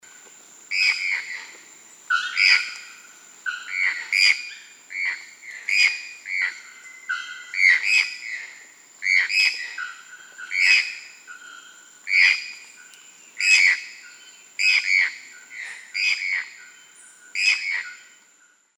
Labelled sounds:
Channel-billed Toucan (Ramphastos vitellinus)
- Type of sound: call
- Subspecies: ariel
- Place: Camamu, BA. Near Orojó, Brazil
- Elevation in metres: 50
- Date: 2001-11-04 06:27
- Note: Humid forest near Oroj—. 3 or 4 birds in the canopy